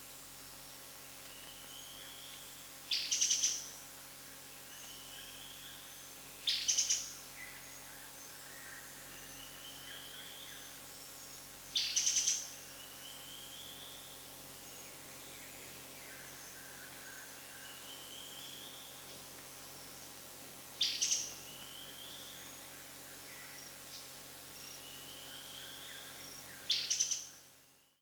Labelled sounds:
Palawan Bulbul (Alophoixus frater)
- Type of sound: call